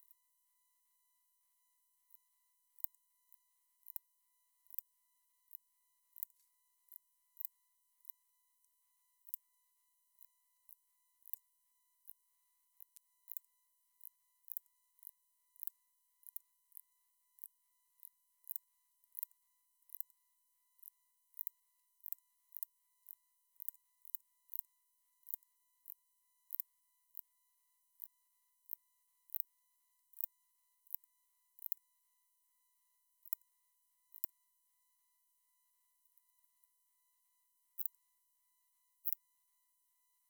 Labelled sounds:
Mediterranean Katydid (Phaneroptera nana)